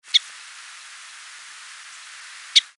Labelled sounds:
Pampas Meadowlark (Leistes defilippii)
- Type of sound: call
- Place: Bahia Blanca, Buenos Aires, Argentina
- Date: 1999-12-11